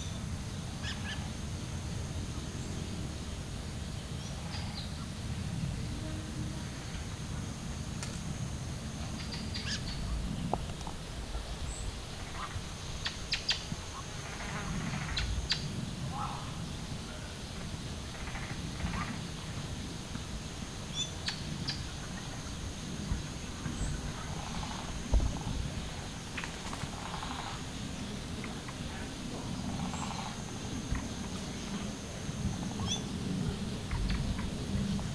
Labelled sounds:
Chinese Blackbird (Turdus mandarinus)
- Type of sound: call
- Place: “ Near Cixi” Hangzhou Bay Wetlands Centre, China
- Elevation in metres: 5
- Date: 2010-10-11 11:45
- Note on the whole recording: Chinese Blackbird